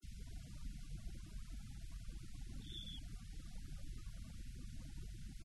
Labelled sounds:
Dunlin (Calidris alpina)
- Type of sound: nocturnal flight call
- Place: Bremerhaven, Bremen, Germany
- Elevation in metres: 10
- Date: 2021-09-22 03:30